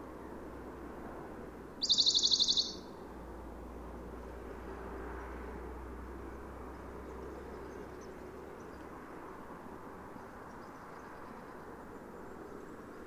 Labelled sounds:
Western Bonelli's Warbler (Phylloscopus bonelli)
- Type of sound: song